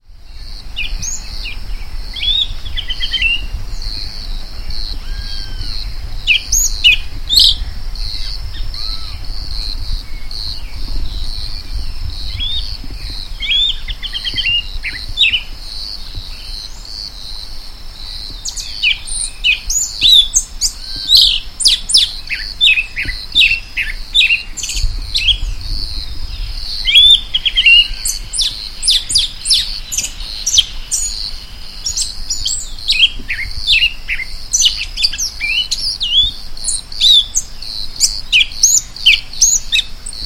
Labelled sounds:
Yellow-legged Thrush (Turdus flavipes)
- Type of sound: song
- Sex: male
- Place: Intervales State Park, Guapiara, São Paulo State, Brazil
- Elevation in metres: 800
- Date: 2001-12-20 10:00
- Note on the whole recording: male perched on high tree in the Atlantic Rainforest and singing much time